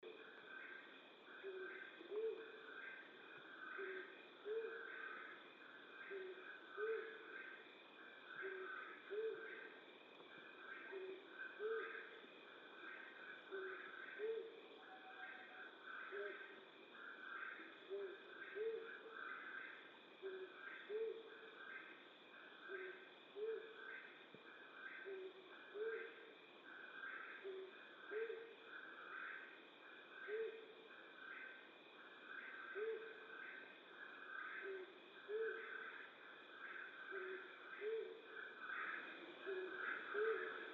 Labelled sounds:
Flammulated Owl (Psiloscops flammeolus)
- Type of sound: song
- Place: Rucker Canyon, Chiricahua Mountains, United States
- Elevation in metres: 1800
- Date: 2015-05-30 20:27
- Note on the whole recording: not sure if this is the same pair as recorded earlier or not (if not, adjoining territories)